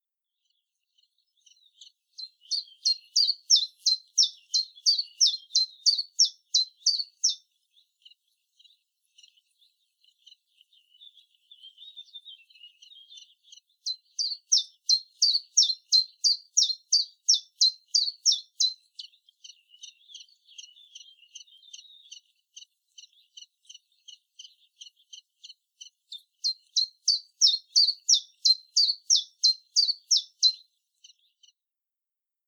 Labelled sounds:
Common Chiffchaff (Phylloscopus collybita)
- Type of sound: song
- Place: Ratingen-Lintorf, Mettmann, Nordrhein-Westfalen, Germany
- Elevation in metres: 40
- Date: 2015-05-10 15:12